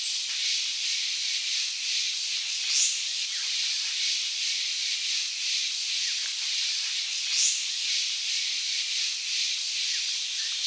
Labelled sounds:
Black-cheeked Gnateater (Conopophaga melanops)
- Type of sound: call
- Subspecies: nigrifrons
- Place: RPPN Frei Caneca, Brazil
- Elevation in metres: 550
- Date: 2022-03-13 07:15